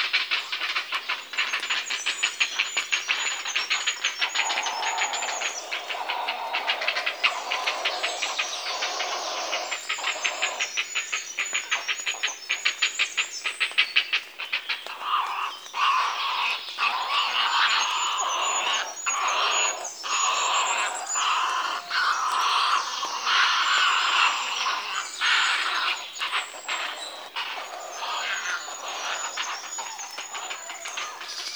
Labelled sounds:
Grey Heron (Ardea cinerea)